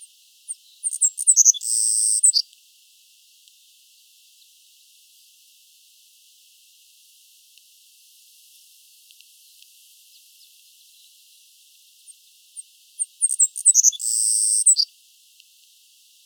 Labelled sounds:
Savannah Sparrow (Passerculus sandwichensis)
- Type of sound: song
- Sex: male
- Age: adult
- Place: Coquille Valley Wildlife Area, Coquille, Coos County, Oregon, United States
- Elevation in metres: 0
- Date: 2020-05-22 11:59
- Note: Recorded with Nikon D3400 DSLR as video. Edited with Audacity & Raven Lite software